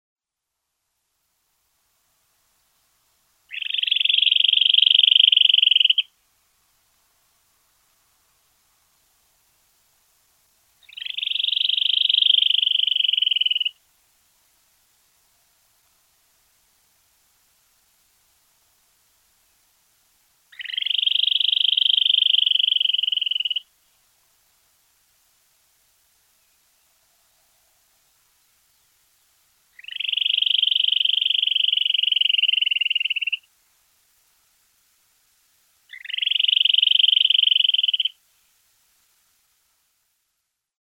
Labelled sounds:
Patagonian Canastero (Pseudasthenes patagonica)
- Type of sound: song
- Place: Alrededores de Puerto Madryn, Chubut, Argentina
- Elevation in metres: 20
- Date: 2003-11-30